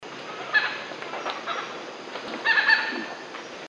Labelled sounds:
Sulawesi Hornbill (Rhabdotorrhinus exarhatus)
- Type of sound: call
- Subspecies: exarhatus
- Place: Tambun, West Dumoga, North Sulawesi, Indonesia
- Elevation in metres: 160
- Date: 2014-08-17 07:41